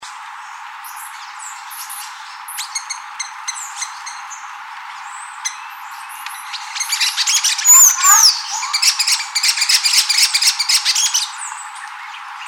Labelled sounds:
Golden-chevroned Tanager (Thraupis ornata)
- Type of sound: call, song
- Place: Hotel do Ype, Itatiaia NP, Rio de Janeiro state, Brazil
- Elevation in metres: 1100
- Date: 2013-01-20 10:30